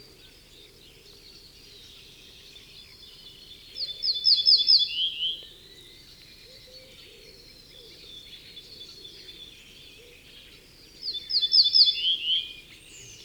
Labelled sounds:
Ortolan Bunting (Emberiza hortulana)
- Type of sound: song
- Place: Veckholms skjutfält, Uppland, Sweden
- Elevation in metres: 40
- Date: 2021-05-18 07:38
- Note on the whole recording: SNR 49dB(ISO/ITU) Obs på Artportalen